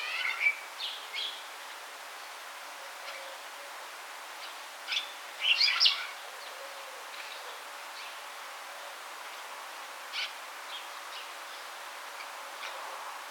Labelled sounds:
Red-rumped Swallow (Cecropis daurica)
- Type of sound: song